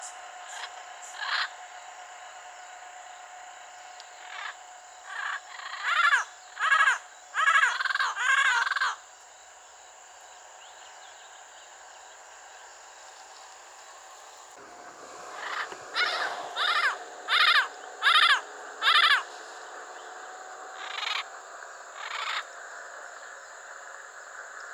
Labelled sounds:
Yellow-headed Amazon (Amazona oratrix)
- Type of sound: call
- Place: Guadalupe Hidalgo, San Lorenzo Cacaotepec, Oaxaca, Mexico
- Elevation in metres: 1600
- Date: 2021-07-07 08:00